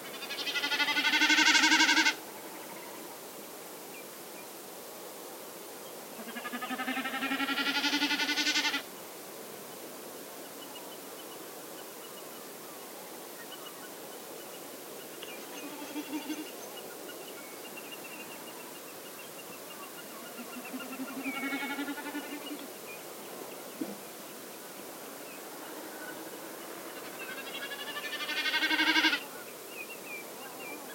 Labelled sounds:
Common Snipe (Gallinago gallinago)